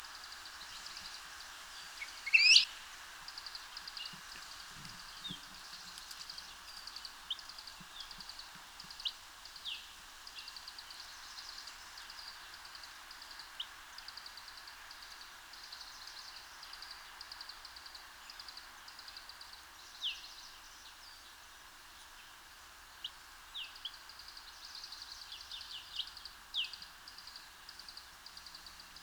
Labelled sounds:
Pine Flycatcher (Empidonax affinis)
- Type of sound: call, song
- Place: Parque las maravillas, Topilejo, Mexico
- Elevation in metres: 2900
- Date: 2019-02-18 09:30